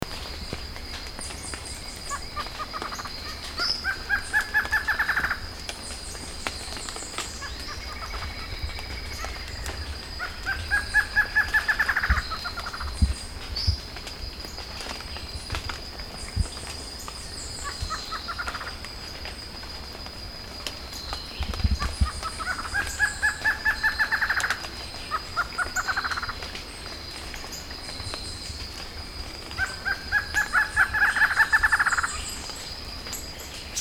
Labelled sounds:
Sooretama Slaty Antshrike (Thamnophilus ambiguus)
- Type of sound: song
- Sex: female, male
- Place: RPPN Estação Veracel, Porto Seguro-BA, Bahia, Brazil
- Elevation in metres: 80
- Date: 2022-07-03 07:00